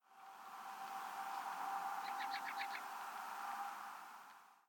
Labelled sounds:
Fieldfare (Turdus pilaris)
- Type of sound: nocturnal flight call
- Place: Panazol, Haute-Vienne, Nouvelle-Aquitaine, France
- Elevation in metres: 300
- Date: 2022-11-14 21:15